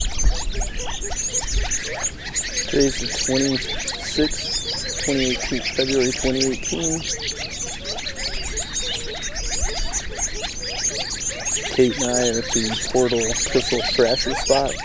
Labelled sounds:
Gambel's Quail (Callipepla gambelii)
- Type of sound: call
- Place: Bob Rodrigues, San Simon, Cochise County, Arizona, United States
- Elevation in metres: 1400
- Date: 2018-02-26 10:30